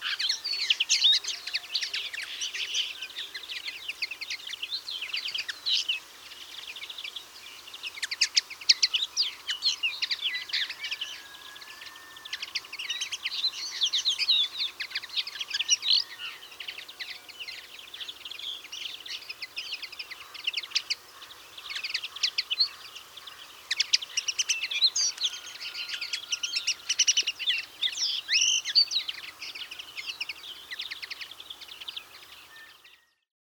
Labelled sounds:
European Greenfinch (Chloris chloris)
- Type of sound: song, subsong
- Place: Ossenisse, Hulst, Zeeland, Netherlands
- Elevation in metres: 0
- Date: 2020-11-23 10:30
- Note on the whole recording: Presumably this species. Large group also including Linnet, Chaffinch and Goldfinch